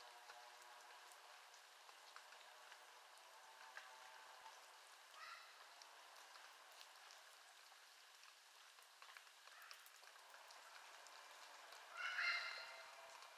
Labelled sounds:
Eared Quetzal (Euptilotis neoxenus)
- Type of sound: song